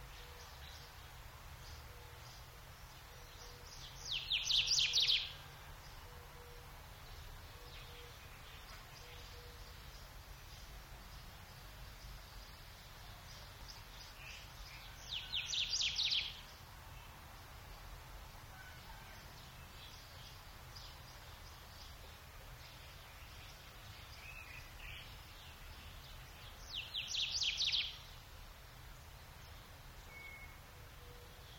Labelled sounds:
House Bunting (Emberiza sahari)
- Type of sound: song